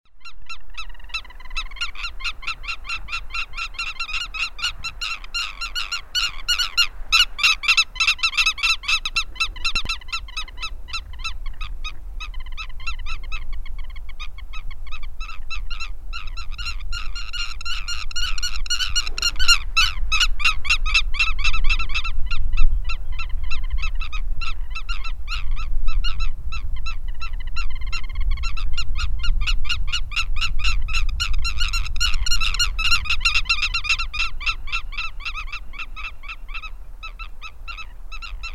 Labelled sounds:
Andean Lapwing (Vanellus resplendens)
- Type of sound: call
- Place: Layamani area, Japumayo Valley, Cusco, Peru
- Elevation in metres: 4100
- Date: 2009-06-15 10:00
- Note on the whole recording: 3 birds mobbing recordist